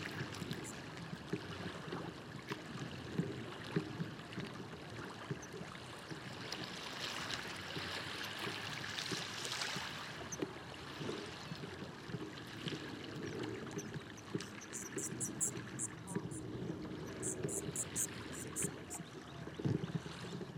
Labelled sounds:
Savannah Sparrow (Passerculus sandwichensis)